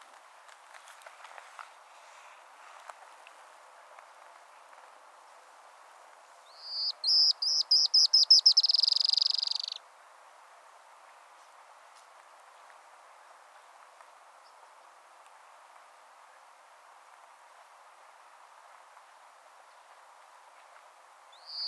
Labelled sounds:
Scribble-tailed Canastero (Asthenes maculicauda)
- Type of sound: song